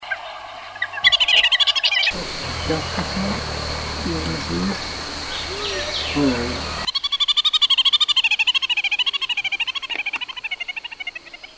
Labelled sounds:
Tricolored Grebe (Tachybaptus tricolor)
- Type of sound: call
- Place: Danau Rana Mese, Flores, Indonesia
- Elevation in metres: 1200
- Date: 2015-06-25 09:30